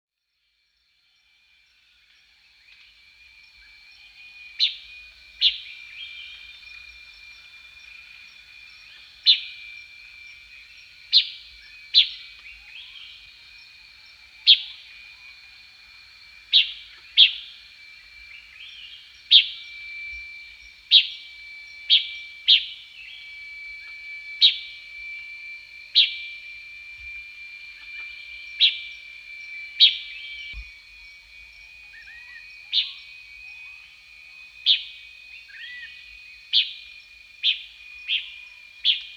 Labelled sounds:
Abbott's Babbler (Malacocincla abbotti)
- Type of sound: call
- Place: Khao Yai National Park, Nakhon Ratchasima, Thailand